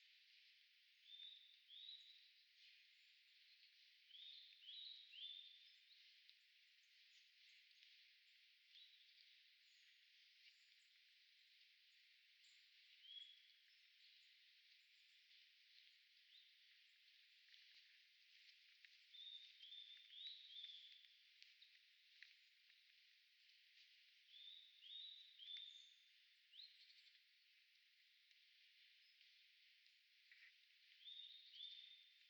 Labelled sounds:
Eurasian Nuthatch (Sitta europaea)
- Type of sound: call
- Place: Sainghin-en-Mélantois, Nord, Hauts-de-France, France
- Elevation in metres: 40
- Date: 2020-01-25 10:30
- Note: Hello, Can you help me identify this bird crying in the trees? Forest environment with large trees. Thank you in advance